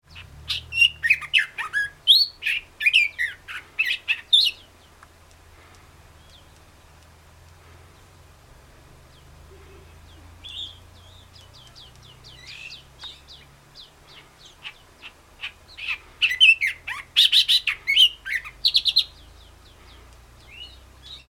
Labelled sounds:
Saipan Reed Warbler (Acrocephalus hiwae)
- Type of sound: song
- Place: Laderan Tangke, Saipan, United States
- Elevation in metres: 50
- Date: 2016-09-17 13:00
- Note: Bird was in tangantangan scrub, with another conspecific nearby. Bird "puffed up" visibly between calls